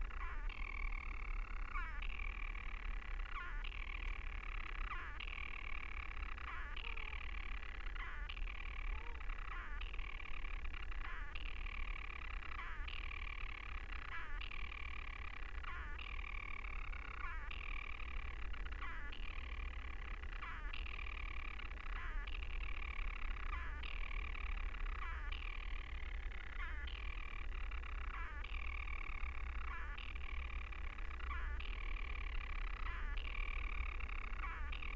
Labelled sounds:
European Storm Petrel (Hydrobates pelagicus)
- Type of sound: song